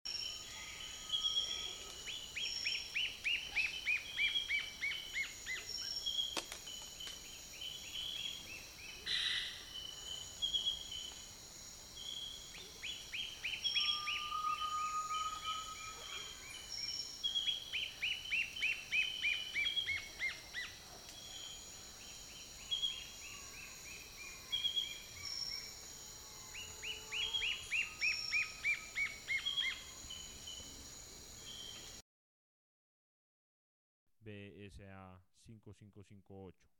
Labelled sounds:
White-flanked Antwren (Myrmotherula axillaris)
- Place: PNN Chiribiquete, cunaré- Amú, Colombia
- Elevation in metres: 350
- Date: 2001-01-02